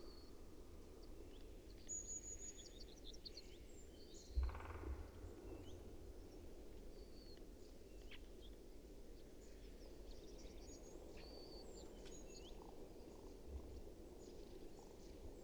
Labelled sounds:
Great Spotted Woodpecker (Dendrocopos major)
- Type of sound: drumming